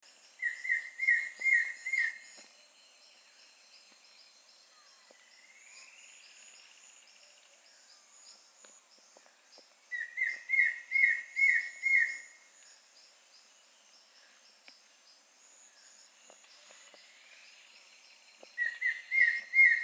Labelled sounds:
White-shouldered Antbird (Percnostola melanoceps)
- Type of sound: song
- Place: Parque Nacional da Serra do Divisor, State of Acre, Brazil
- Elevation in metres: 340
- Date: 2021-11-05 09:00